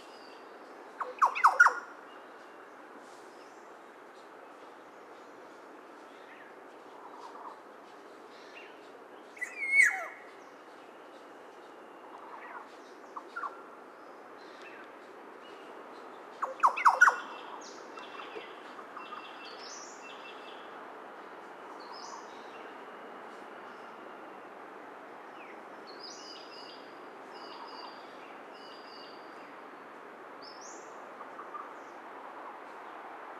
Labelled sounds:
Green Oriole (Oriolus flavocinctus)